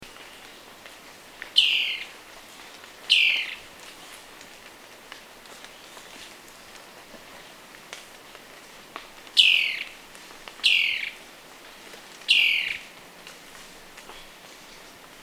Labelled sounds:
Spot-backed Antshrike (Hypoedaleus guttatus)
- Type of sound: chamado
- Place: PE Intervales, Ribeirao Grande, São Paulo, Brazil
- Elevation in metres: 950
- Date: 2016-05-18 11:05
- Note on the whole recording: habitat:Mata Atlântica - altitude; recorder:Sony PCM-M10; microphone:Sennheiser ME-066; volume setting:6.; weather:Neblina